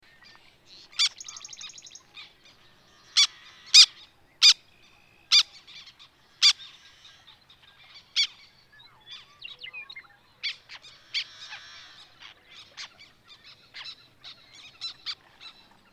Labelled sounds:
Black Tern (Chlidonias niger)
- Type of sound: call
- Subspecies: surinamensis
- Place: Burke County prairie potholes, North Dakota, United States
- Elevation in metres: 750
- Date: 2012-06-08 09:00
- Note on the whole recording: natural vocalization; calls from a pair of birds flying over our heads at a medium-sized pothole, probably alarmed by our presence